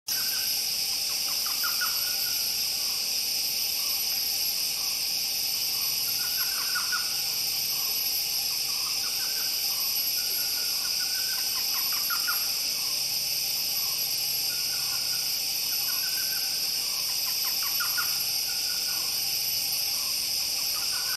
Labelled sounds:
Orange-breasted Trogon (Harpactes oreskios)
- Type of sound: call
- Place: Bukit Tinggi, Pahang, Malaysia
- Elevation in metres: 900
- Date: 2014-05-14 09:00